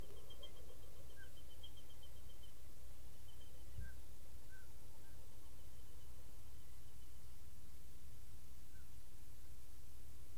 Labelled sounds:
Common Scoter (Melanitta nigra)
- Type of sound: flight call, nocturnal flight call
- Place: Great Britain (near Hunmanby), North Yorkshire, England, United Kingdom
- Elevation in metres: 60
- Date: 2020-06-18 00:42